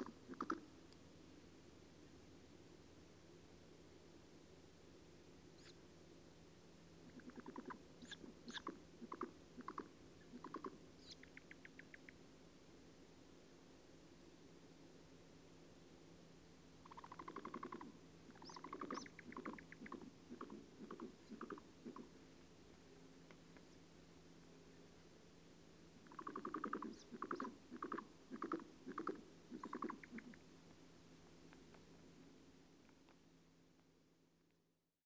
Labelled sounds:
Great Grey Owl (Strix nebulosa)
- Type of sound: begging call